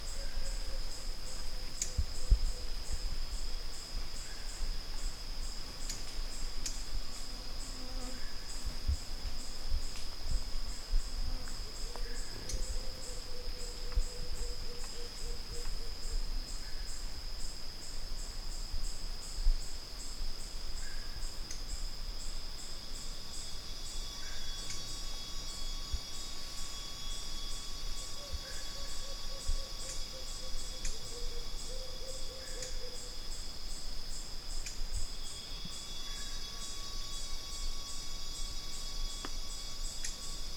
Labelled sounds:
Ashy Flowerpecker (Dicaeum vulneratum)
- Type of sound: song
- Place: Huaulu, Seram, Maluku, Indonesia
- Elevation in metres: 120
- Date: 2013-02-12 13:00